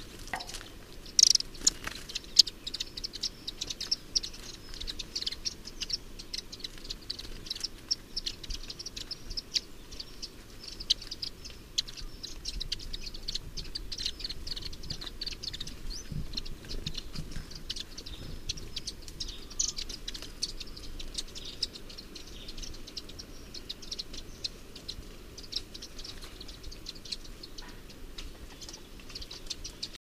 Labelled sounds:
Yellow-throated Fulvetta (Schoeniparus cinereus)
- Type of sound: call